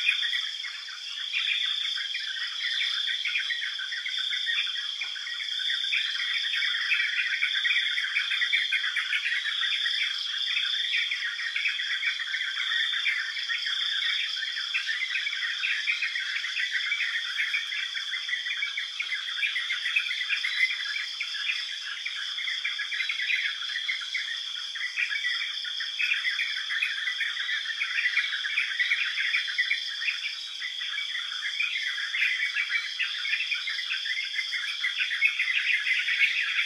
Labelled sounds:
Yellow-vented Bulbul (Pycnonotus goiavier)